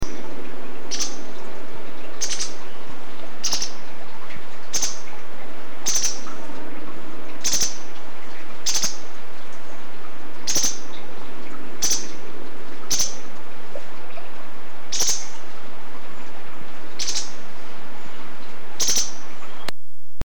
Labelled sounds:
Sharp-tailed Streamcreeper (Lochmias nematura)
- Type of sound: call
- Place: Serra dos Órgãos National Park - RJ, Brazil
- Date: 2006-07-08 10:05